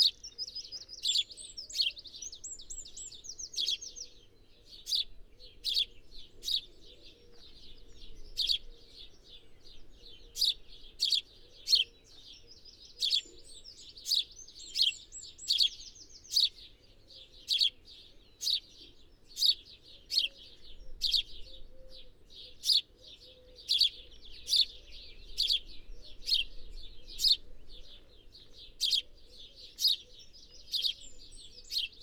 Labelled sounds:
House Sparrow (Passer domesticus)
- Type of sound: call